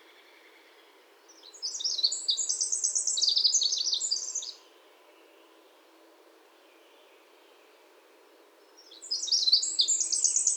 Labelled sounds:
Pacific Wren (Troglodytes pacificus)
- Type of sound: song